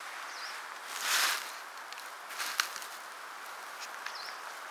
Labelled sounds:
Yellow-browed Warbler (Phylloscopus inornatus)
- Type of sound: call
- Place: 金門斗門登山步道, Taiwan
- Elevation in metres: 40
- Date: 2021-01-01 9:12